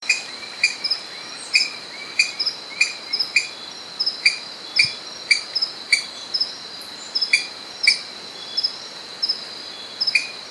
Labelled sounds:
Helmeted Pygmy Tyrant (Lophotriccus galeatus)
- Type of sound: call
- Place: Porto Franco, Maranhão Ecopousada Brasil, Brazil
- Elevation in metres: 280
- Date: 2019-07-14 6:22